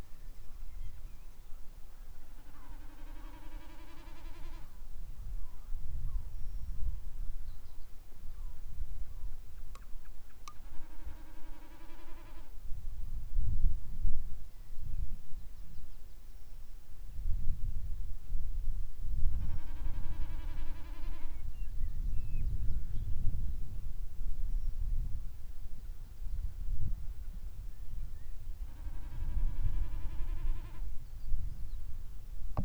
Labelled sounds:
Common Snipe (Gallinago gallinago)
- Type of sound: song